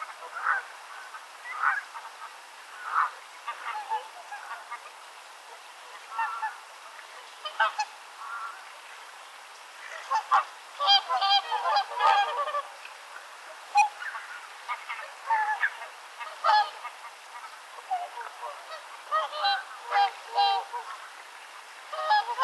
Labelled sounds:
Whooper Swan (Cygnus cygnus)